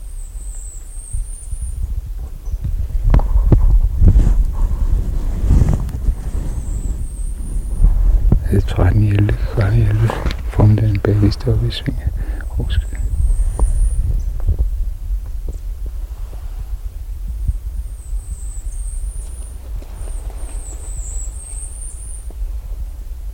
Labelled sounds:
Tanager Finch (Oreothraupis arremonops)
- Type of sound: song